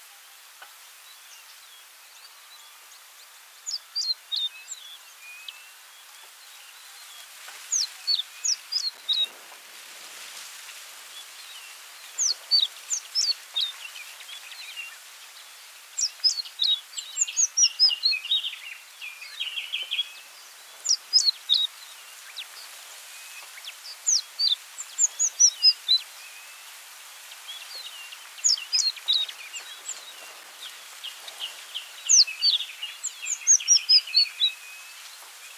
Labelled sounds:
Short-winged Cisticola (Cisticola brachypterus)
- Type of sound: song